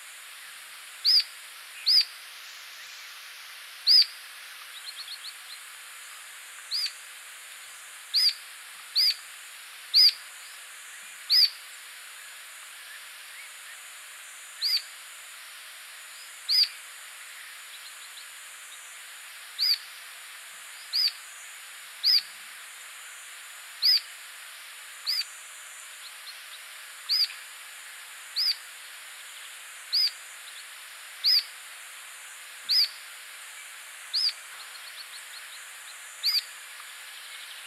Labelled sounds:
Rough-legged Tyrannulet (Phyllomyias burmeisteri)